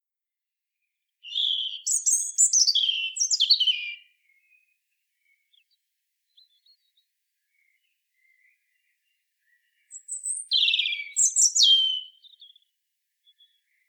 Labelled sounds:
European Robin (Erithacus rubecula)
- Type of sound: song
- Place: Essen-Werden, Ruhrgebiet, Nordrhein-Westfalen, Germany
- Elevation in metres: 90
- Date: 2017-05-01 04:56